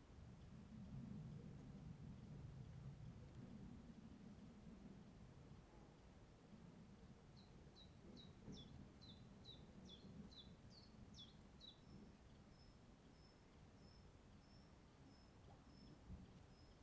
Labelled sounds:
Common Chiffchaff (Phylloscopus collybita)